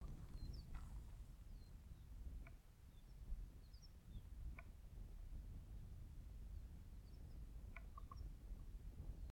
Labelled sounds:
Arabian Lark (Eremalauda eremodites)
- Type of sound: subsong
- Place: AlUla, Al Madinah Province, Saudi Arabia
- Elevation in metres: 950
- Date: 2020-12-31 09:00
- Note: Encountered a flock of 35+ birds at this location. Mostly recorded calls but also caught a little of this faint singing. Bird was likely on the ground as the entire flock was actively foraging